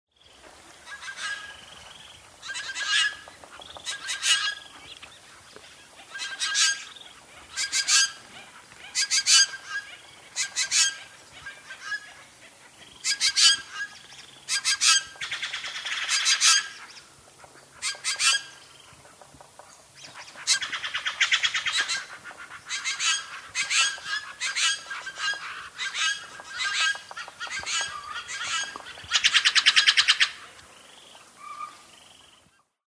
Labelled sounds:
Steller's Jay (Cyanocitta stelleri)
- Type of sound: call
- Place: Mount Laguna, Agua Dulce Creek, San Diego County, California, United States
- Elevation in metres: 1700
- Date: 2021-02-19 08:07
- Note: 1/2 dozen